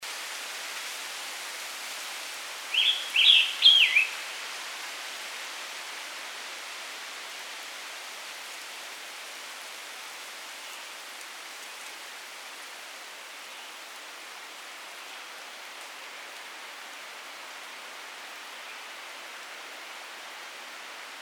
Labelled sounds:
Scarlet Tanager (Piranga olivacea)
- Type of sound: song
- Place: Wildcat Mountain WMA, Morris Co, NJ, United States
- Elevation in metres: 280
- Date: 2012-05-11 15:10
- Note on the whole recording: Natural song from an adult male (different individual from XC101627) that was perched about 10m up in oak near vernal pool in oak-hickory woodland